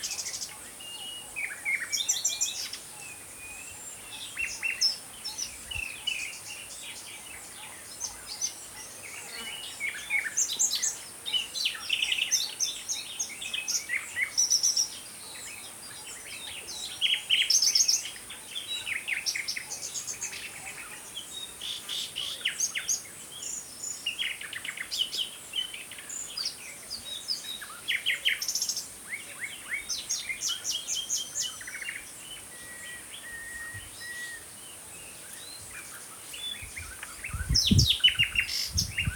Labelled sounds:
Common Nightingale (Luscinia megarhynchos)
- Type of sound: song